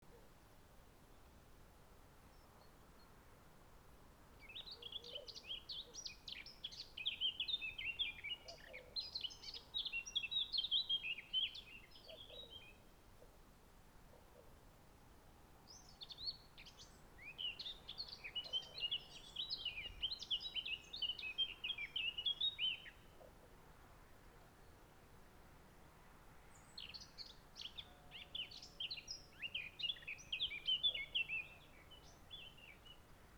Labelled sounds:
Eurasian Blackcap (Sylvia atricapilla)
- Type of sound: song
- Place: Morlaas, Pyrénées-Atlantiques, Aquitaine-Limousin-Poitou-Charentes, France
- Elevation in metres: 340
- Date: 2015-07-26 09:00